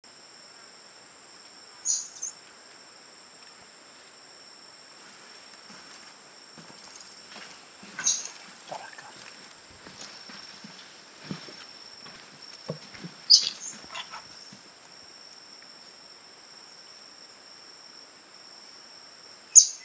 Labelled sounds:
Rufous Gnateater (Conopophaga lineata)
- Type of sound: alarm call
- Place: Tabapuã, Cocalzinho de Goiás, Goiás, Brazil
- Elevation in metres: 1100
- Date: 2018-01-23 16:40